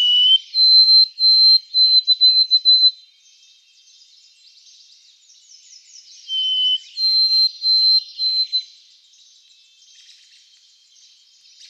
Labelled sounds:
White-throated Sparrow (Zonotrichia albicollis)
- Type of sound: song